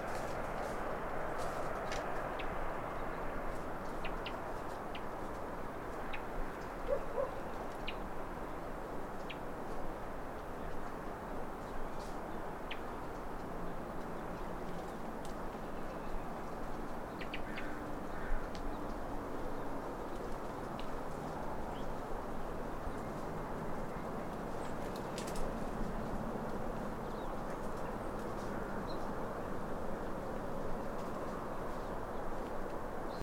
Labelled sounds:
Hermit Thrush (Catharus guttatus)
- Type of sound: call